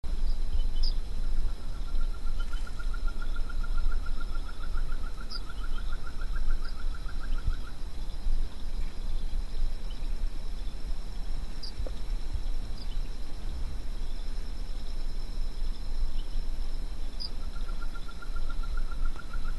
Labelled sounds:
Pacific Pygmy Owl (Glaucidium peruanum)
- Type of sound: song
- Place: Quebrada Shambo, Zona Reservada Laquipampa, Ferrenafe, Lambayeque, Peru
- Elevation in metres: 1400
- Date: 2006-02-18 5:38